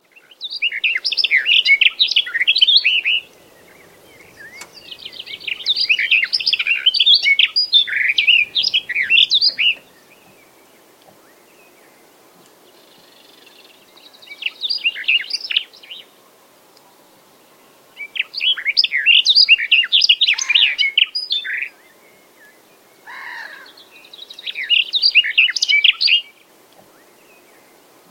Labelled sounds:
Barred Warbler (Curruca nisoria)
- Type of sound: song
- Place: Kökar, Åland, Finland
- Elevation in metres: 0
- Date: 2009-06-07 07:00